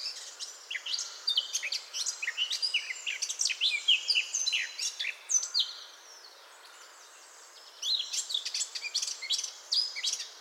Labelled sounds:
Eurasian Blackcap (Sylvia atricapilla)
- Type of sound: song